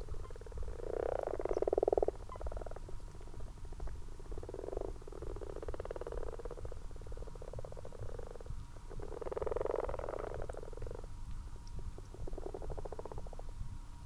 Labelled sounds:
Common Frog (Rana temporaria)
- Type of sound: advertisement call